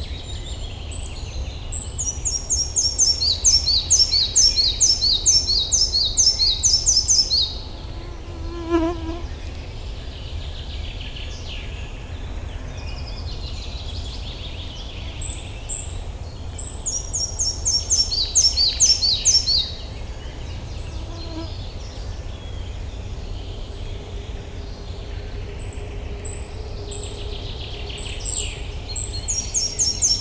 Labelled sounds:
Red-breasted Flycatcher (Ficedula parva)
- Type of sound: song